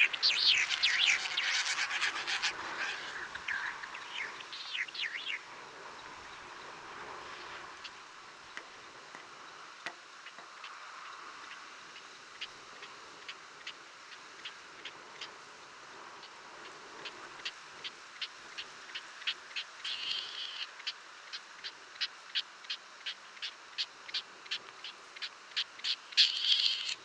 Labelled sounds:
Latham's Snipe (Gallinago hardwickii)
- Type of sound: song